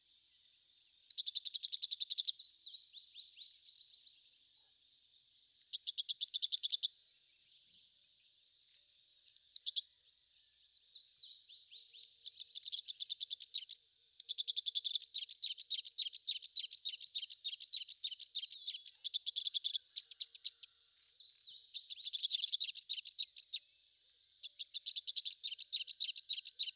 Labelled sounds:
Rufous-capped Warbler (Basileuterus rufifrons)
- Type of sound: call
- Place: San Pablo Etla, San Pablo Etla, Oaxaca, Mexico
- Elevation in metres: 1700
- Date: 2023-06-28 06:02